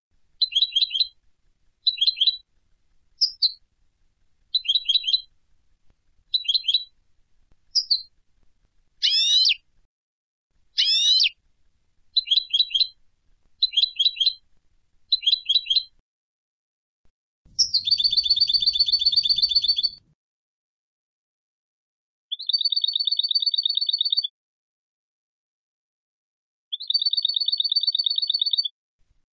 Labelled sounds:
European Goldfinch (Carduelis carduelis)
- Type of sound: song